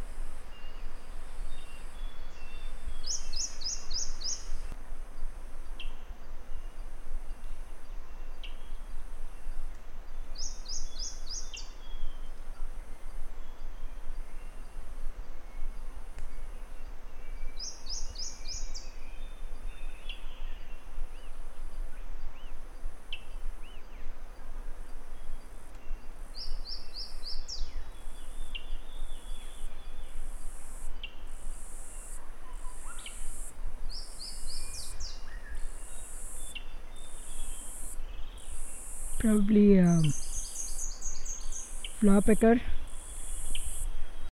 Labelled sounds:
Mistletoebird (Dicaeum hirundinaceum)
- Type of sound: song